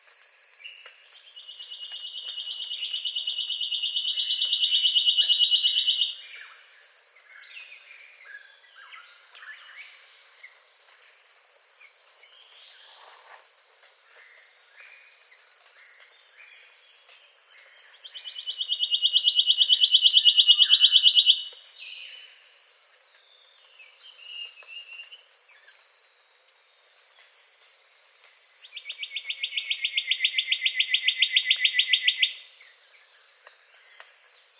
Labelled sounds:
Frilled Monarch (Arses telescopthalmus)
- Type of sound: song
- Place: Kota Waisai, Kabupaten Raja Ampat, Papua Barat, Indonesia
- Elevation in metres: 30
- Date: 2017-09-06 08:00